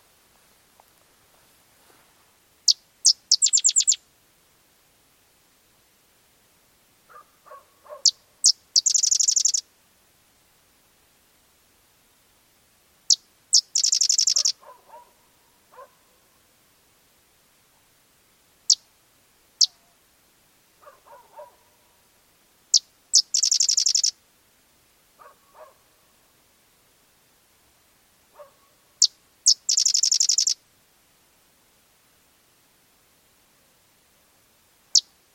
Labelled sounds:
Sedge Wren (Cistothorus stellaris)
- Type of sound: song